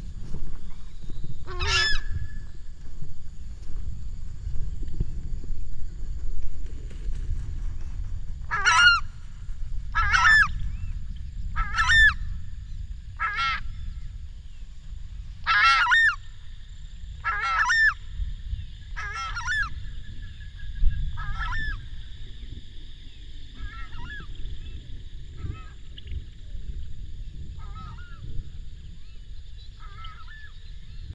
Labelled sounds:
Southern Screamer (Chauna torquata)
- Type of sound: call